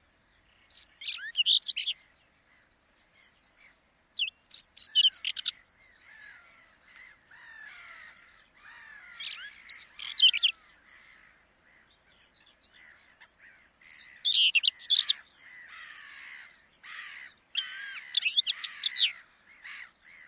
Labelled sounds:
Whinchat (Saxicola rubetra)